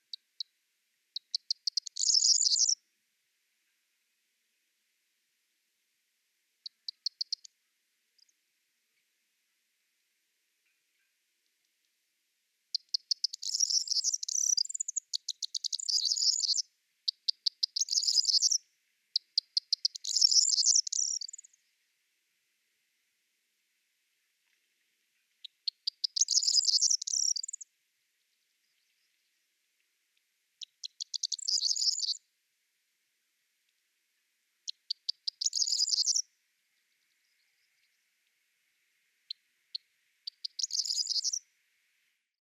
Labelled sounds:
Corn Bunting (Emberiza calandra)